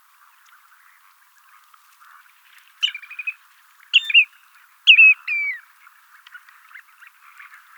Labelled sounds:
Common Redshank (Tringa totanus)
- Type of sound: flight call
- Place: Castiglione della Pescaia, Provincia di Grosseto, Toscana, Italy
- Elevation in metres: 0
- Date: 2017-12-04 15:30